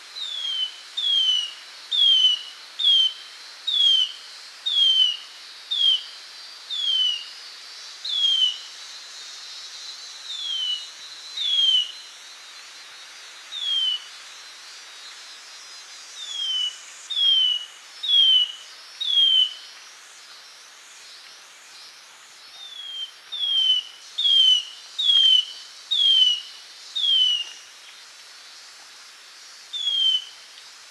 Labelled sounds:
Alagoas Antwren (Myrmotherula snowi)